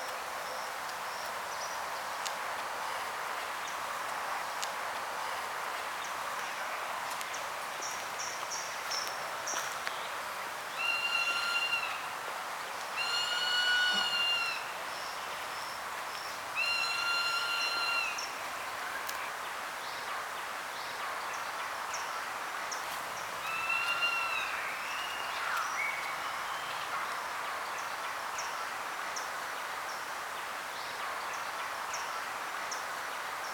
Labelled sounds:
Black Sparrowhawk (Accipiter melanoleucus)
- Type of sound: call